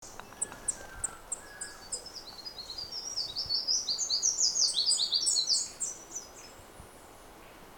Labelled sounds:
Golden-fronted Whitestart (Myioborus ornatus)
- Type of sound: song
- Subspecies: chrysops
- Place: Rio Blanco, Manizales, Caldas, Colombia
- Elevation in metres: 2500
- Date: 2010-01-27 09:30